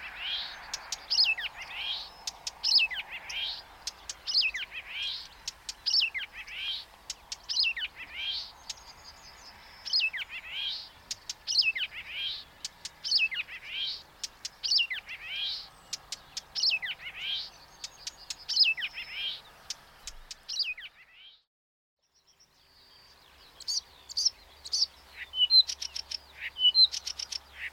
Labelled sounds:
Blyth's Reed Warbler (Acrocephalus dumetorum)
- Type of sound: song